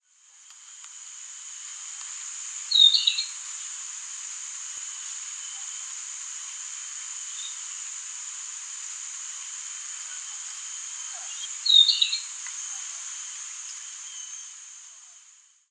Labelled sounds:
Narcissus Flycatcher (Ficedula narcissina)
- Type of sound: call
- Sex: male
- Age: adult
- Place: Taman Rimba Kiara, Kuala Lumpur, Malaysia
- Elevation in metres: 50
- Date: 2023-03-17 11:00
- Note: male 1st record in Malay Pen